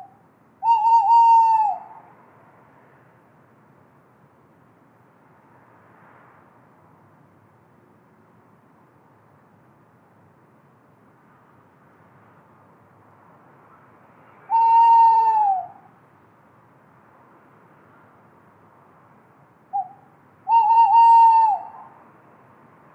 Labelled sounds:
Tawny Owl (Strix aluco)